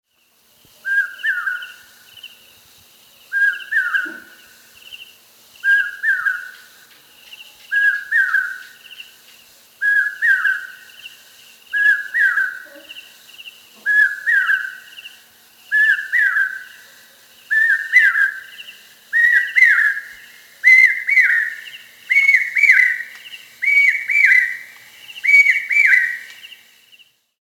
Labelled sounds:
Common Hawk-Cuckoo (Hierococcyx varius)
- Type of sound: song
- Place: Kosi Tappu, Nepal
- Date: 2001-03-28